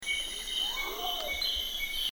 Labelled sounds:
Long-tailed Potoo (Nyctibius aethereus)
- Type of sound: song
- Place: Porto Velho, State of Rondônia, Brazil
- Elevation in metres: 160
- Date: 2015-08-09 05:30